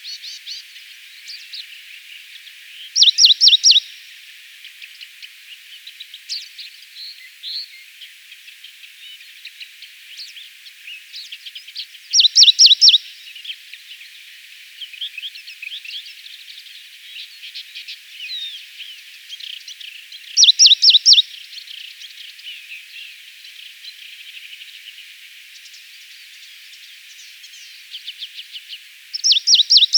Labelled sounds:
Dusky Warbler (Phylloscopus fuscatus)
- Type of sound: song